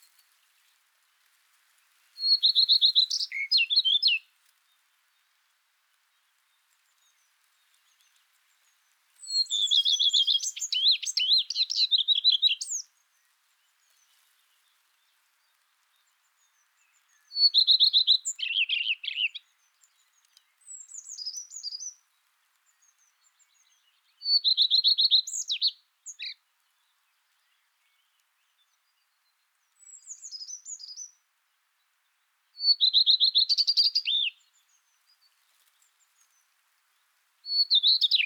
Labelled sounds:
Common Redstart (Phoenicurus phoenicurus)
- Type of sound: song